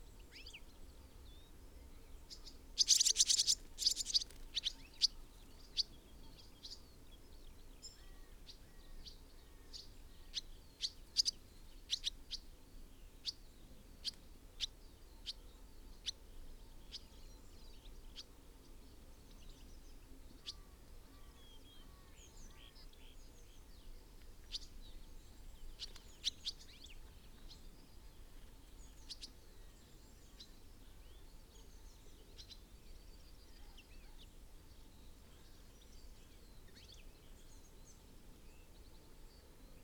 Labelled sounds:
Barn Swallow (Hirundo rustica)
- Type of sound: call
- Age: juvenile
- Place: Ryedale District (near Helperthorpe), North Yorkshire, England, United Kingdom
- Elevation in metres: 90
- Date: 2014-06-25 06:46
- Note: Swallow calls ... not filtered ... parabolic ... fledglings being fed